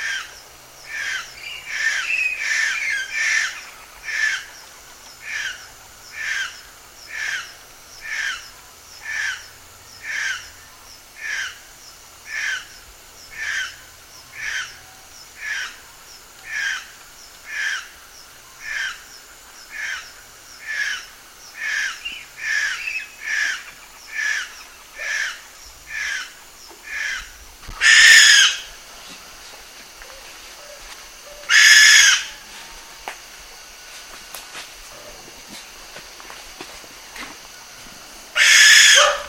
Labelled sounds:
Sulawesi Masked Owl (Tyto rosenbergii)
- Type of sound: call